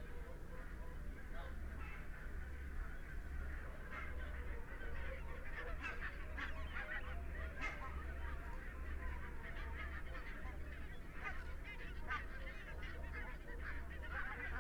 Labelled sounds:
Pink-footed Goose (Anser brachyrhynchus)